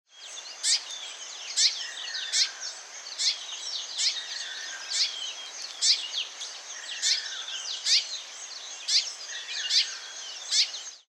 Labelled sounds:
Reichard's Seedeater (Crithagra reichardi)
- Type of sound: call
- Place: Mkushi farm region, Central province, Zambia
- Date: 2017-12-15 09:30
- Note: Seemingly a begging call